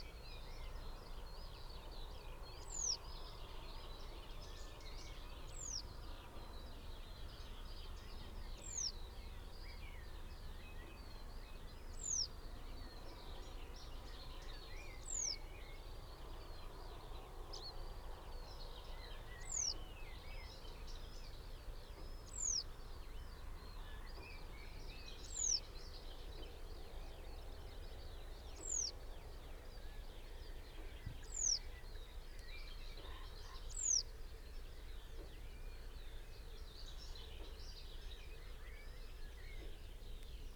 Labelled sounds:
Western Yellow Wagtail (Motacilla flava)
- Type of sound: call, flight call
- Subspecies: flavissima
- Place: Ryedale District (near Helperthorpe), North Yorkshire, England, United Kingdom
- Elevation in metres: 90
- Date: 2021-05-13 06:03